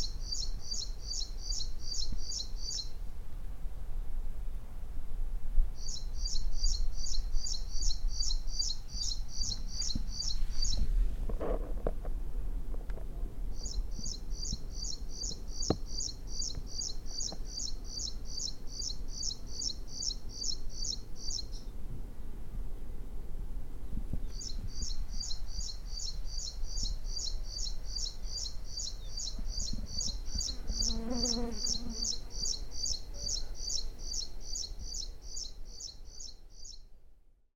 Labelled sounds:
Graceful Prinia (Prinia gracilis)
- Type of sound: song